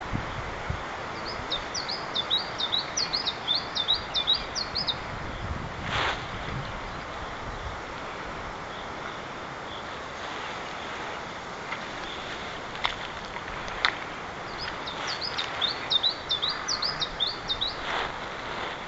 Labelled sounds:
Common Chiffchaff (Phylloscopus collybita)
- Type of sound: song
- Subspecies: fulvescens
- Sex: male
- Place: Bolshoy Kundysh, Russian Federation
- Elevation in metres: 130
- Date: 2012-05-05
- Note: Phylloscopus tristis fulvescens (Severtzov, 1873) migrant